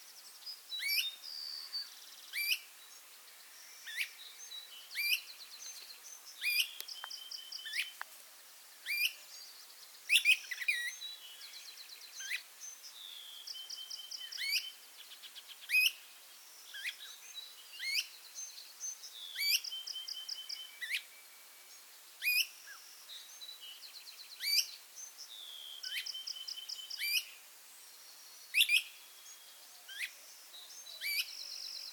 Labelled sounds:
Nutting's Flycatcher (Myiarchus nuttingi)
- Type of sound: dawn song